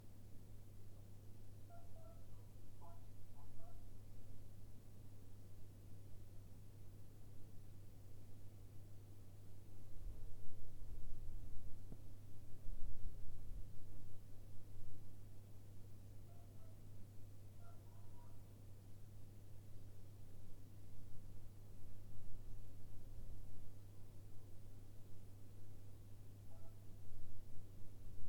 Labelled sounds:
Whooper Swan (Cygnus cygnus)
- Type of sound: nocturnal flight call
- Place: Great Britain (near Skelmanthorpe), West Yorkshire, England, United Kingdom
- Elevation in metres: 160
- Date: 2021-02-11 23:25